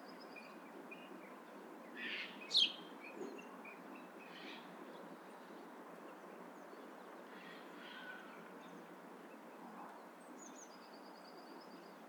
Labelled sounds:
House Sparrow (Passer domesticus)
- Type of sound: call